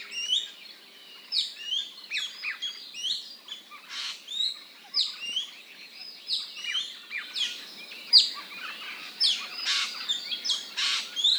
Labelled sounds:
Hair-crested Drongo (Dicrurus hottentottus)
- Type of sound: song